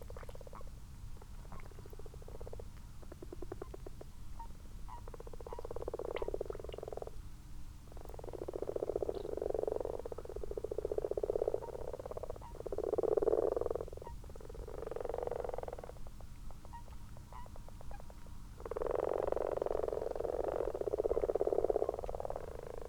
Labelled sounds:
Common Frog (Rana temporaria)
- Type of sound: advertisement call